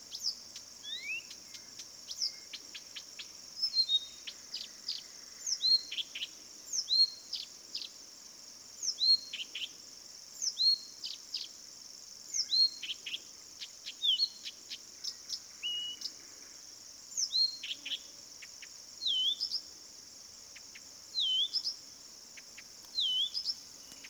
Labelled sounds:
Blyth's Reed Warbler (Acrocephalus dumetorum)
- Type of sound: song